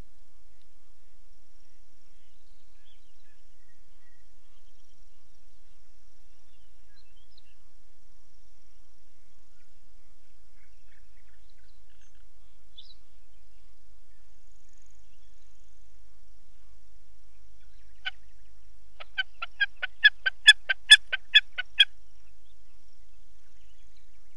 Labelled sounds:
Common Snipe (Gallinago gallinago)
- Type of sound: call